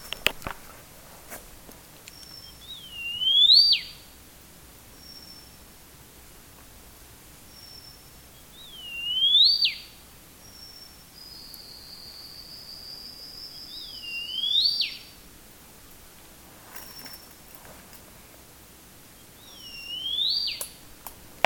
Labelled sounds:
Sunda Bush Warbler (Horornis vulcanius)
- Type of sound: song
- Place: Gunung Welirang Java, Indonesia
- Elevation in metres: 2500
- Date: 2018-10-16 12:30